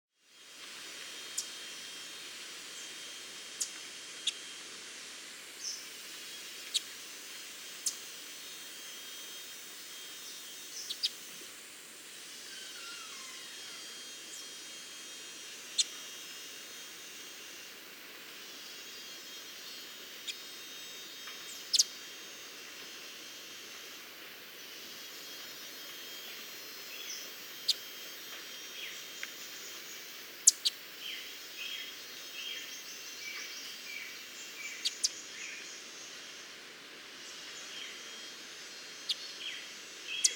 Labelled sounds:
Golden-hooded Tanager (Stilpnia larvata)